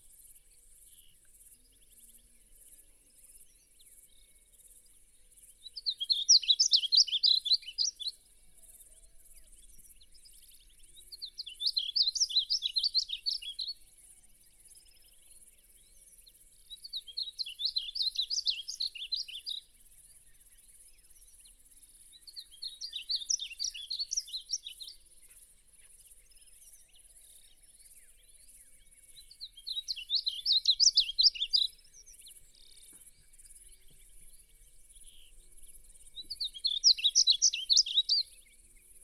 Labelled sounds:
Painted Bunting (Passerina ciris)
- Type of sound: song